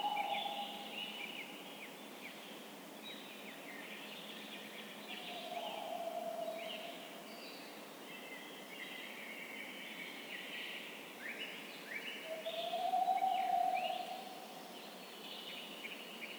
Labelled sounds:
Tawny Owl (Strix aluco)